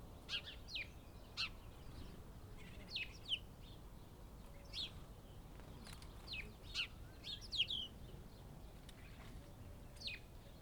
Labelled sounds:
House Sparrow (Passer domesticus)
- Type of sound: call